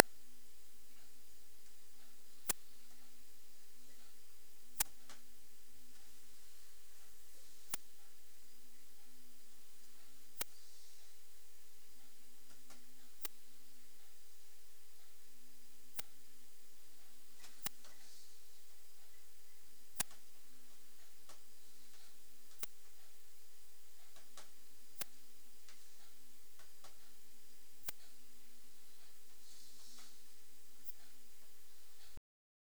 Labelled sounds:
Sicilian Speckled Bush-cricket (Leptophyes sicula)
- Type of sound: ? calling song
- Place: Sizilia, 1-31 viii 2015, coll. Bruno Massa, location:, Italy
- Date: 2015-08-22 19:03